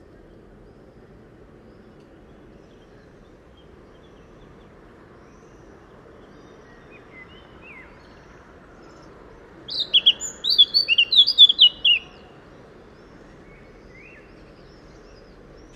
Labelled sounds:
Eurasian Blackcap (Sylvia atricapilla)
- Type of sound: song